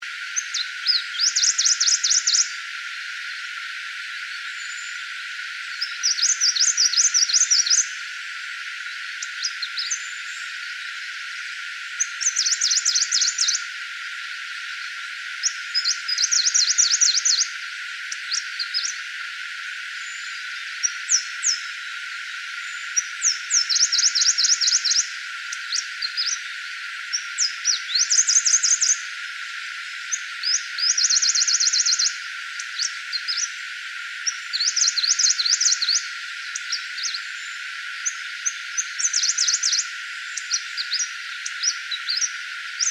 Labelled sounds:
Claudia's Leaf Warbler (Phylloscopus claudiae)
- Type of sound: song
- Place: Labahe National Nature Reserve, China
- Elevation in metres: 2500
- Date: 2012-06-06 05:40
- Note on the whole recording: Same individual as on XC111025